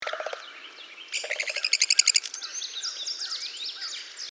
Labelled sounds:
Red-cockaded Woodpecker (Leuconotopicus borealis)
- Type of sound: call
- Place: Buffalo Creek, Ouachita NF, Scott Co., Arkansas, United States
- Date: 2009-04-28 08:30
- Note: rattle call given in flight